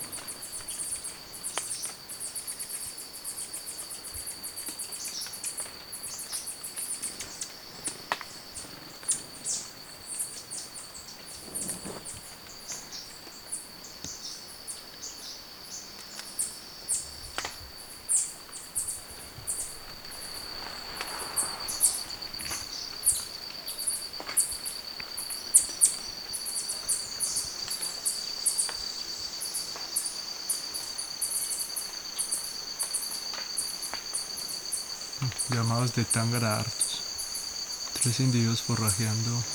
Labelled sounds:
Golden Tanager (Tangara arthus)
- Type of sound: song
- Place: Antioquia, Municipio de Yarumal, Vereda Corcovado, carretera entre el Alto de Ventanas y el Cedro, Finca Villa Nueva., Colombia
- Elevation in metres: 2100
- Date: 2013-05-23 07:10
- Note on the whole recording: 3 aves forrajeando en estrato medio..Reference:OHMYA _0467